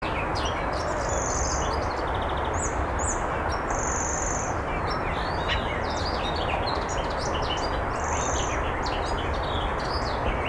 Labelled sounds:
Bohemian Waxwing (Bombycilla garrulus)
- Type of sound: call
- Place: Cheboksary, gorod Cheboksary, Chuvashia, Russian Federation
- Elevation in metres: 170
- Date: 2016-06-19 10:30
- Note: The first uncommon observation of the summer in Chuvashia